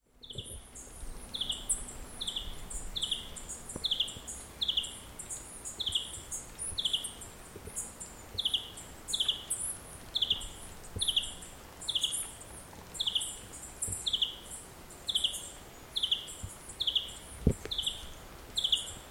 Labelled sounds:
Long-tailed Silky-flycatcher (Ptiliogonys caudatus)
- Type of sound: call
- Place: Volcan Poas NP, Costa Rica
- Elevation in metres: 2300
- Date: 2015-07-07 14:00
- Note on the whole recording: Calling incessantly for some minutes from top of tall tree in wooded gully. Eventually seen